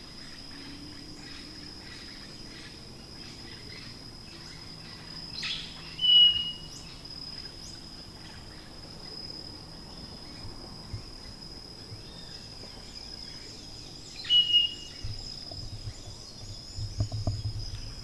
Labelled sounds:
Southern Nightingale-Wren (Microcerculus marginatus)
- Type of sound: song